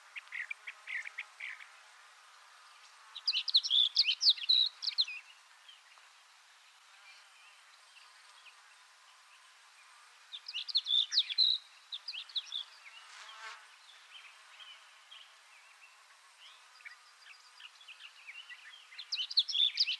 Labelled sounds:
Bell's Sparrow (Artemisiospiza belli)
- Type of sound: song